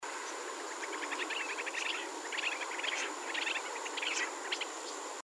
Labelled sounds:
Black Crake (Zapornia flavirostra)
- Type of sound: song
- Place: Dona Alice - Costa do Sol, Maputo, Mozambique
- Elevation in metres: 10
- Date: 2018-11-24 06:00